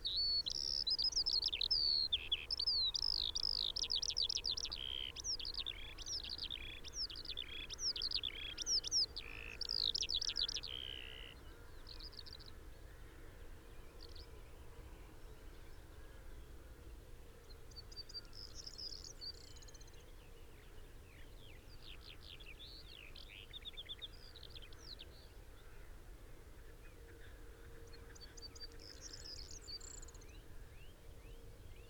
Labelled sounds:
Eurasian Skylark (Alauda arvensis)
- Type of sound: song